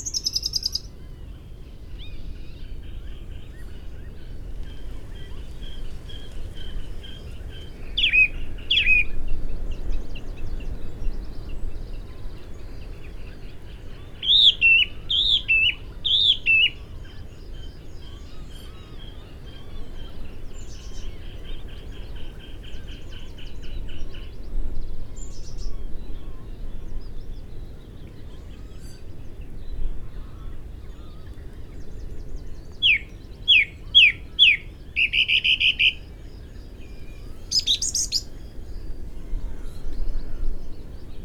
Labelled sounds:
Song Thrush (Turdus philomelos)
- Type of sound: song